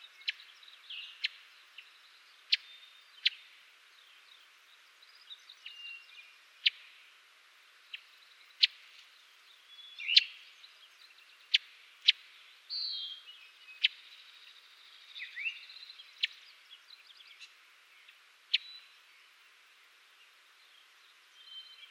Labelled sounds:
Hepatic Tanager (Piranga hepatica)
- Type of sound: call